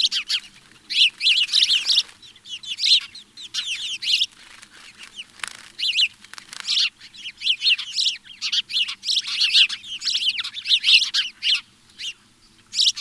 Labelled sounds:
House Sparrow (Passer domesticus)
- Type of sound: song